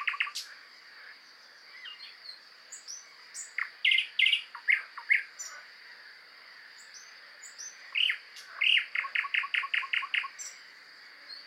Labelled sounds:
Thrush Nightingale (Luscinia luscinia)
- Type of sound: song